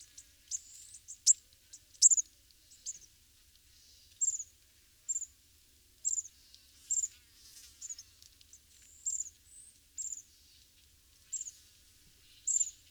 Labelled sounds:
American Bushtit (Psaltriparus minimus)
- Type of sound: call
- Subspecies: melanotis
- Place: San Augustin Etla, camino al bosque, Mexico
- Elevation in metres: 1900
- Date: 2020-12-19 09:00